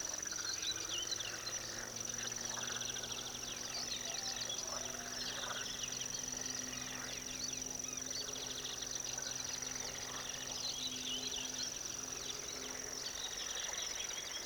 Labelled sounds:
Common Grasshopper Warbler (Locustella naevia)
- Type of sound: song